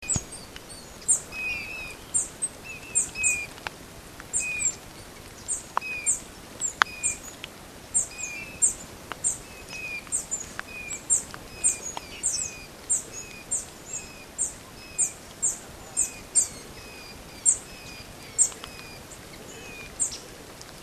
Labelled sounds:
Kikuyu White-eye (Zosterops kikuyuensis)
- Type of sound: call, song
- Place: Mount Kenya National Park, Noru Moru Road Gate, Kenya
- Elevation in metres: 1950
- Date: 2011-04-23 11:15